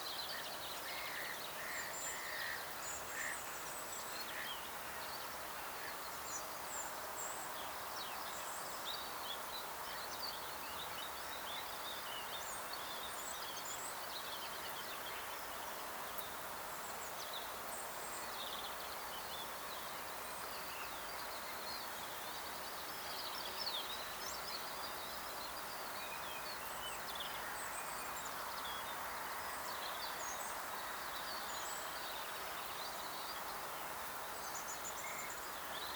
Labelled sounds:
Common Starling (Sturnus vulgaris)